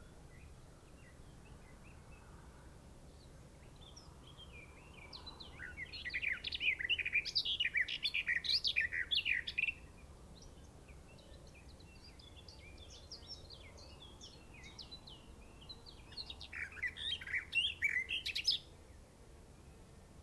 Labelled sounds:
Garden Warbler (Sylvia borin)
- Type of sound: song